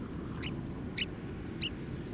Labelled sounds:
Long-billed Pipit (Anthus similis)
- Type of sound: flight call
- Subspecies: decaptus
- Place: Wamm Farms, Dibba Al Fujairah, Fujairah, United Arab Emirates
- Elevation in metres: 20
- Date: 2022-10-27 12:00